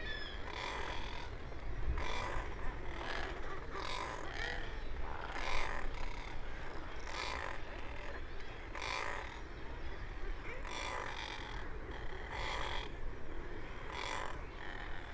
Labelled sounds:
Razorbill (Alca torda)
- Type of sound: call